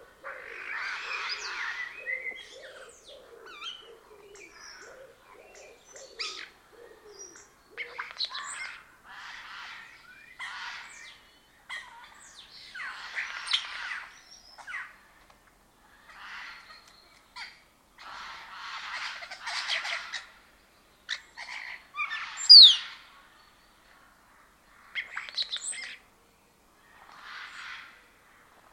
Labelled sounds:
Common Starling (Sturnus vulgaris)
- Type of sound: song